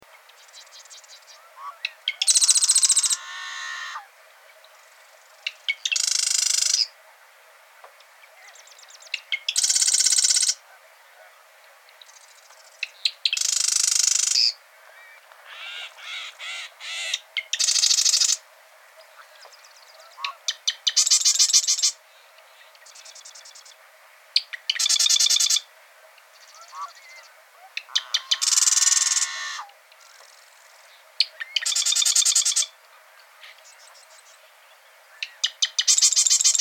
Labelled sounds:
Marsh Wren (Cistothorus palustris)
- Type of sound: song
- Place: Arapaho NWR, Jackson Co., Colorado, United States
- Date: 2007-07-10 08:00
- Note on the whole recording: western subspecies group